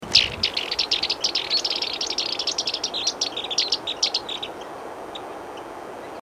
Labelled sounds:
Tufted Tit-Tyrant (Anairetes parulus)
- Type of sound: call, song
- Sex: female, male
- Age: adult
- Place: El Chaltén, Lago Argentino Department, Santa Cruz, Argentina
- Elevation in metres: 420
- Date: 2020-01-05 17:00